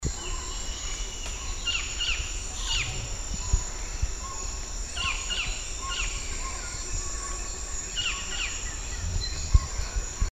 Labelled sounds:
Scarlet-shouldered Parrotlet (Touit huetii)
- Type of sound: flight call
- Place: Itaituba, Para, Brazil
- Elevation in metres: 180
- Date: 2012-10-01 09:30